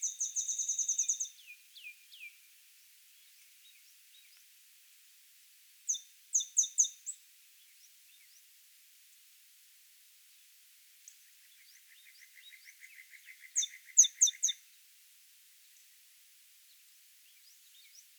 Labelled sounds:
Rufous-winged Sparrow (Peucaea carpalis)
- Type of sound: song
- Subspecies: bangsi
- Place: Minas Mordor, Sinaloa, Mexico
- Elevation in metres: 50
- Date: 2020-03-14 08:30